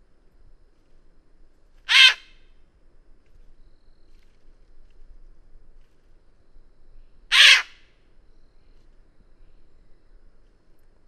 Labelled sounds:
Western Parotia (Parotia sefilata)
- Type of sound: call